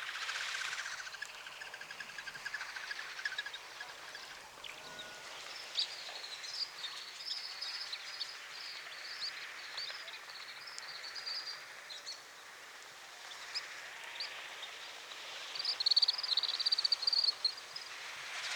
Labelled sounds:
Little Stint (Calidris minuta)
- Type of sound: flight call